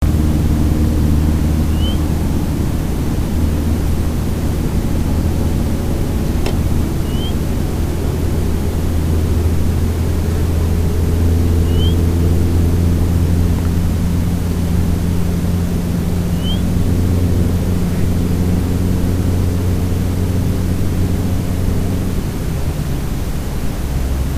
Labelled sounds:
Bar-tailed Lark (Ammomanes cinctura)
- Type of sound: call
- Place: TIZOUGAGHINE, Errachidia Province, Morocco
- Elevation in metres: 1000
- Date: 2013-01-30 14:00